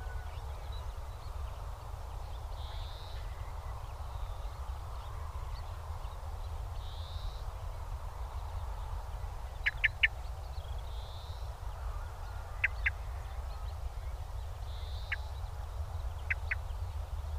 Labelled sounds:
Common Blackbird (Turdus merula)
- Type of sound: call